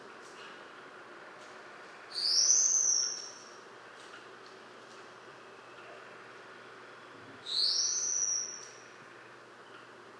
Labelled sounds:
Taiwan Whistling Thrush (Myophonus insularis)
- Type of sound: call
- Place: Nuannuan, Taiwan
- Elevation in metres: 280
- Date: 2020-01-06 06:00